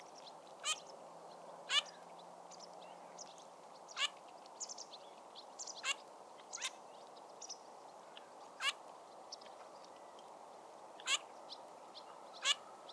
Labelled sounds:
Eurasian Teal (Anas crecca)
- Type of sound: call
- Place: Degernäs, Umeå, Västerbottens län, Sweden
- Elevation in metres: 10
- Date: 2018-08-27 07:00